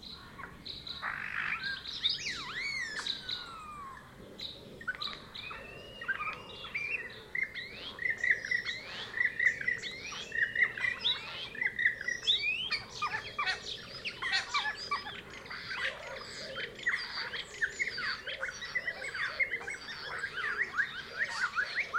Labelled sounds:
Common Starling (Sturnus vulgaris)
- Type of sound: song